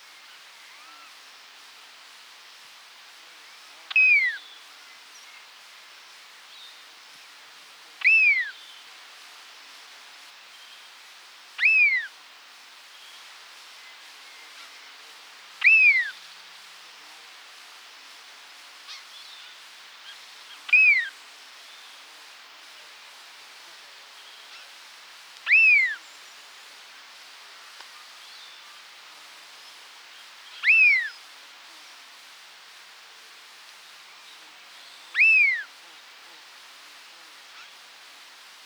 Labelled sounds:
Large Elaenia (Elaenia spectabilis)
- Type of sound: call